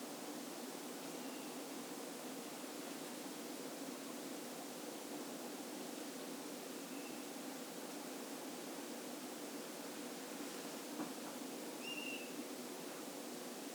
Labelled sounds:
European Golden Plover (Pluvialis apricaria)
- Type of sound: call, flight call, nocturnal flight call
- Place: Knott End-on-Sea, Fylde, Lancashire, England, United Kingdom
- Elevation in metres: 0
- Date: 2021-04-25 23:29